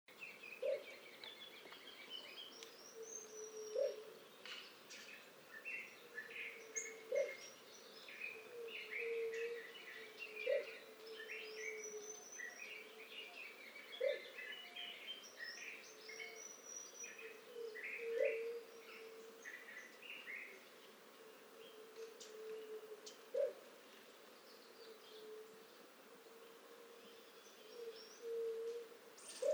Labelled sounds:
Russet-crowned Motmot (Momotus mexicanus)
- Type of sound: call
- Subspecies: vanrossemi
- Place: Arroyo La Aduana, Álamos, Sonora, Mexico
- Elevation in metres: 600
- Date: 2016-03-25 08:03